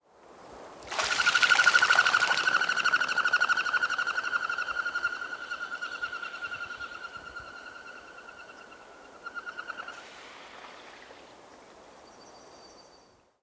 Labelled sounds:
Common Goldeneye (Bucephala clangula)
- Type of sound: wings
- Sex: male
- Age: adult
- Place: Virrat, Upper Pirkanmaa, Pirkanmaa, Finland
- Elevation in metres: 130
- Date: 2021-04-10 09:30
- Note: The bird jumped from the river water and flew approx 70 meters and landed back to water